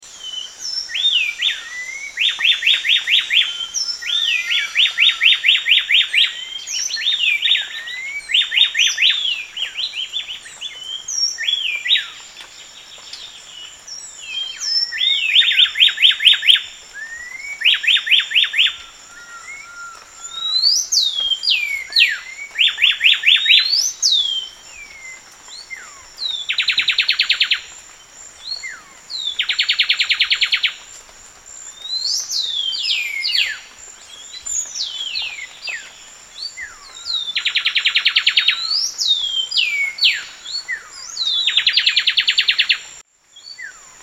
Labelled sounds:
Coraya Wren (Pheugopedius coraya)
- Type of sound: song
- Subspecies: coraya
- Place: Mana, Acarouany river, French Guiana
- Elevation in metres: 5
- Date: 2009-01-04